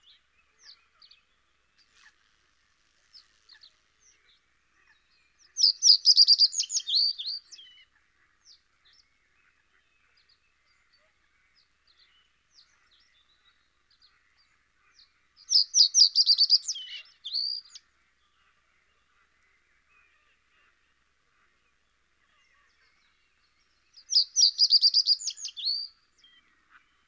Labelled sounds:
Common Reed Bunting (Emberiza schoeniclus)
- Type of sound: song